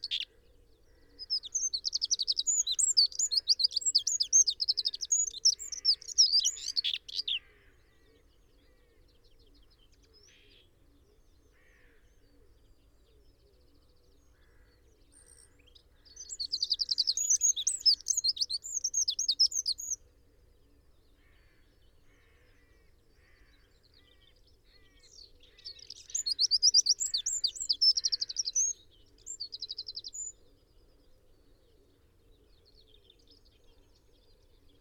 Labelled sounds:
Common Whitethroat (Curruca communis)
- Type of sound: song